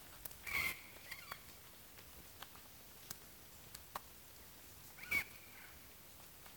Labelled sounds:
Yellow-eared Parrot (Ognorhynchus icterotis)
- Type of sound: call
- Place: Jardín, Antioquia, Colombia
- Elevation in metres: 2900
- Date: 2016-10-19 16:51